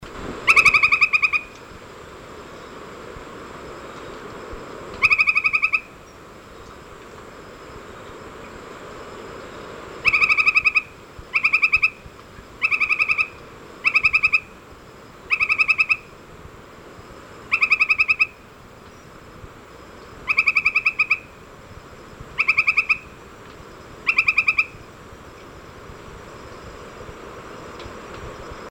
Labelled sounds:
White-crowned Tapaculo (Scytalopus atratus)
- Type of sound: song
- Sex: female
- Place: Napo: km 11.6 Narupa-Loreto road, Ecuador
- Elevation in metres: 1300
- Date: 1992-05-31